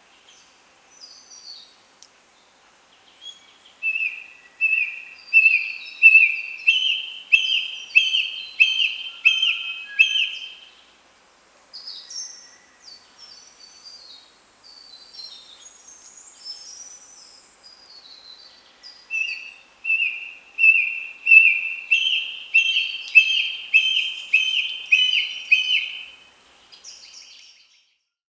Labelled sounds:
Brush Cuckoo (Cacomantis variolosus)
- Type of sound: song